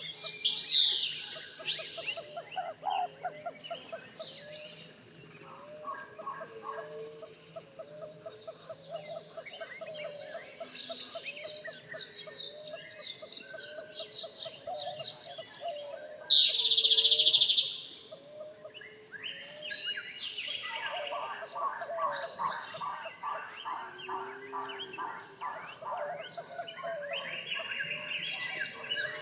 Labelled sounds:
Inca Dove (Columbina inca)